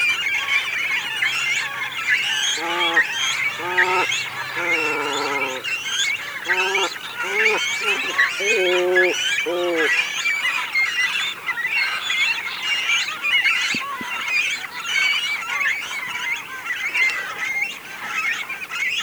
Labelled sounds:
White-breasted Cormorant (Phalacrocorax lucidus)